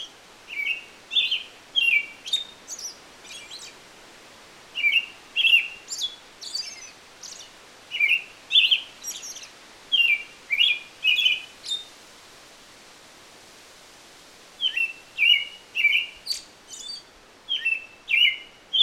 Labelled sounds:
American Robin (Turdus migratorius)
- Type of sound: song